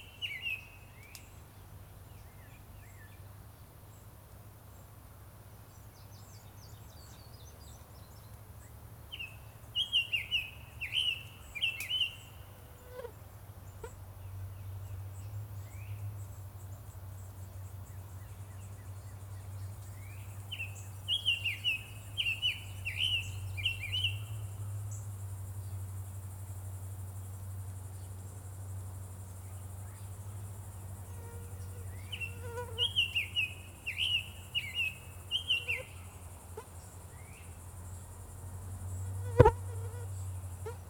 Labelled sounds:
Summer Tanager (Piranga rubra)
- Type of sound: song